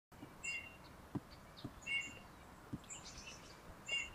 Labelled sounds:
Eurasian Bullfinch (Pyrrhula pyrrhula)
- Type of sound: call
- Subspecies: pyrrhula
- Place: Oder-Spree (near Storkow (Mark)), Brandenburg, Germany
- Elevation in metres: 40
- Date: 2016-11-19 07:55